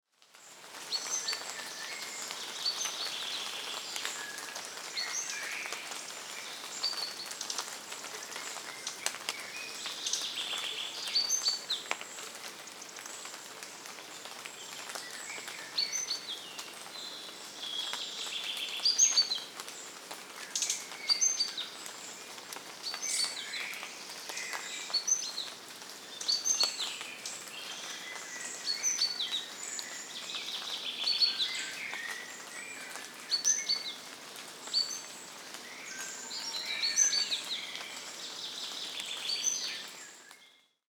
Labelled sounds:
Great Tit (Parus major)
- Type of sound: call
- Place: Chamestan Jungle, Chammaz Kola, Nur, Mazandaran Province, Iran
- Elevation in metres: 0
- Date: 2022-04-22 08:35